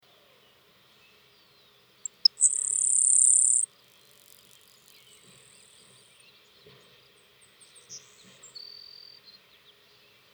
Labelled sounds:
Grasshopper Sparrow (Ammodramus savannarum)
- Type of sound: song
- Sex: male
- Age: adult
- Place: Woodmont Orchard Hollis, Hillsborough County, New Hampshire, United States
- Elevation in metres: 120
- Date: 2020-06-12 09:30